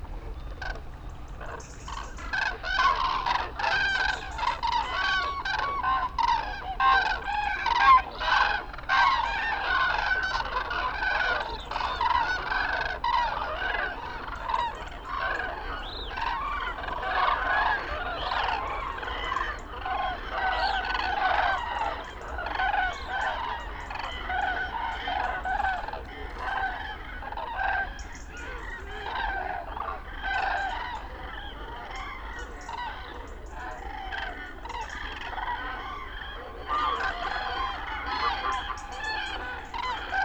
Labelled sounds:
Common Crane (Grus grus)
- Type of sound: flight call
- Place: Arrondissement du Blanc (near Saint-Michel-en-Brenne), Indre, Centre-Val de Loire, France
- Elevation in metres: 90
- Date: 2023-11-25 17:46
- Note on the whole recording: In flight, before joining the roost